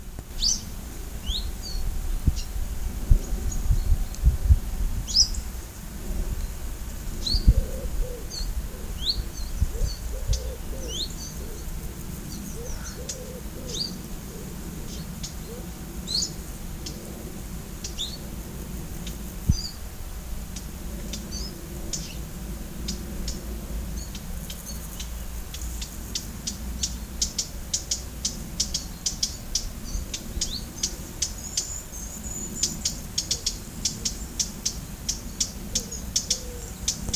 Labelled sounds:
Common Chiffchaff (Phylloscopus collybita)
- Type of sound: call
- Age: adult, juvenile
- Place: Arrondissement Mechelen (near Puurs-Sint-Amands), Antwerp, Flanders, Belgium
- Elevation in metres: 10
- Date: 2022-07-27 09:40
- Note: Recorded with Recforge II on smartphone. Younglings and adult calling to each other. A blackcap started producing an alarm call because I was to near from his location